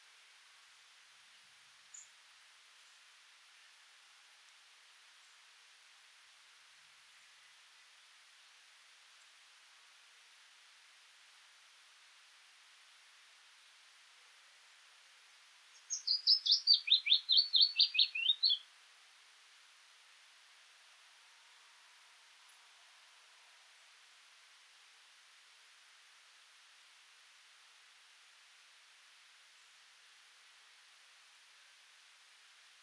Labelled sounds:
Willow Warbler (Phylloscopus trochilus)
- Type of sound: song